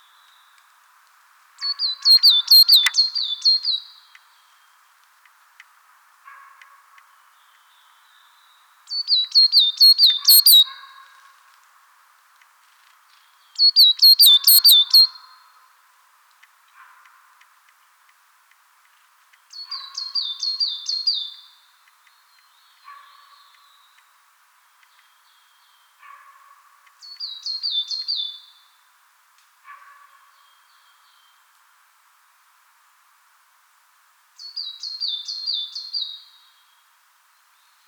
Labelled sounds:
Coal Tit (Periparus ater)
- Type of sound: song